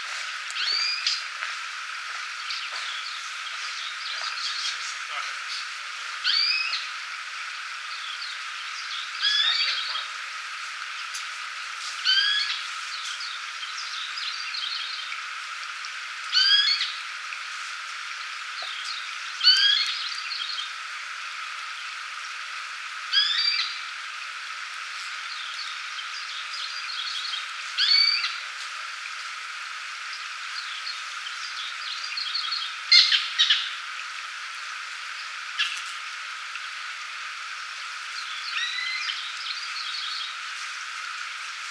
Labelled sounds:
Eared Quetzal (Euptilotis neoxenus)
- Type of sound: call
- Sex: male
- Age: adult
- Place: San Simon, Cochise County, Arizona, United States
- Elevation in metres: 1700
- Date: 2020-06-13 16:30